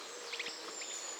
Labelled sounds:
Eurasian Blackcap (Sylvia atricapilla)
- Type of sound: call, flight call
- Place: Gambaiseuil, Yvelines, Île-de-France, France
- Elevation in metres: 150
- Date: 2020-07-19 07:00